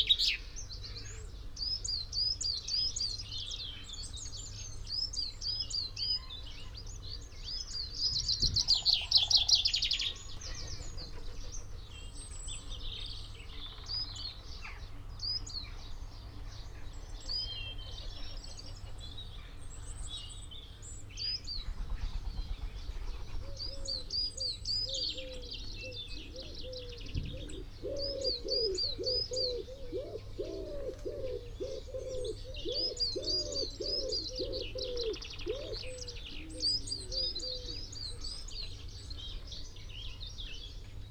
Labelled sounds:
Common Chaffinch (Fringilla coelebs)
- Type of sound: song